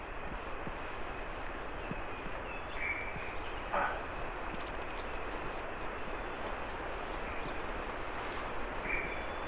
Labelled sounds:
Speckled Hummingbird (Adelomyia melanogenys)
- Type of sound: call
- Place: Yacambu NP, Lara, Venezuela
- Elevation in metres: 1300
- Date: 1997-12-20 19:00
- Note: ID certainty 100%. (Archiv. tape 63 side A track 1 seq. A)